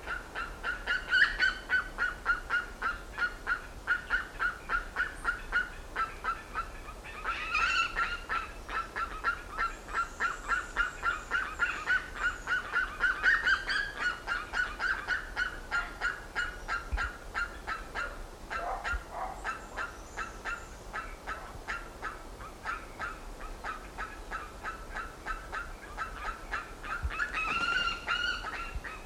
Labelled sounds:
Andean Guan (Penelope montagnii)